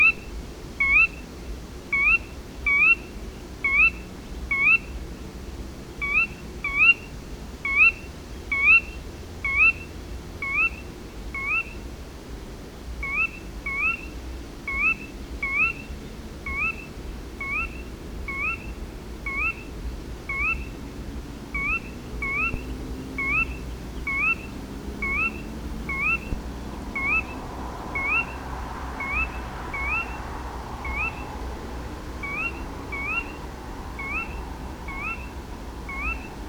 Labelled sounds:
Sora (Porzana carolina)
- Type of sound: song
- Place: Grindholmen, Kurefjorden, Råde kommune, Østfold, Norway
- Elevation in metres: 0
- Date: 2017-06-17 23:45